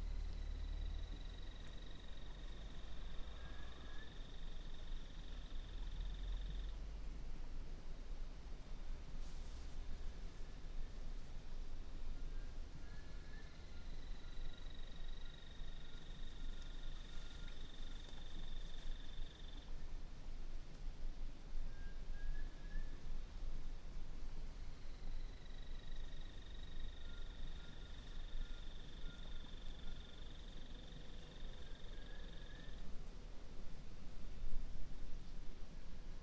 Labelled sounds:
Trilling Tapaculo (Scytalopus parvirostris)
- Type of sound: scold